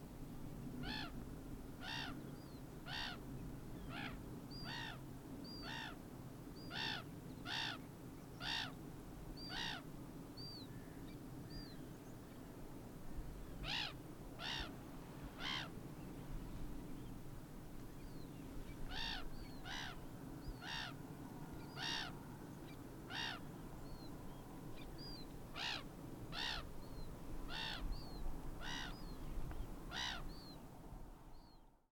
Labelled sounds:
Black-headed Gull (Chroicocephalus ridibundus)
- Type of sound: call